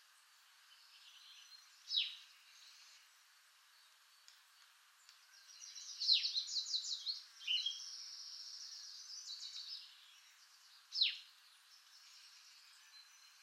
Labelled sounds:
Plumbeous Vireo (Vireo plumbeus)
- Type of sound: song